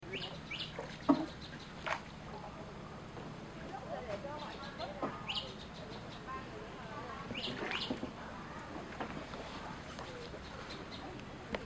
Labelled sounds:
Common Tailorbird (Orthotomus sutorius)
- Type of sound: call
- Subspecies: maculicollis
- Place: Cái Bè, Tiền Giang, Vietnam
- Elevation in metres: 0
- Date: 2016-01-24 11:30